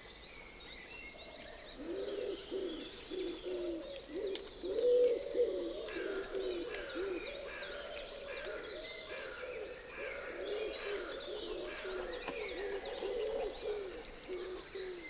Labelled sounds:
Common Wood Pigeon (Columba palumbus)
- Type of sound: song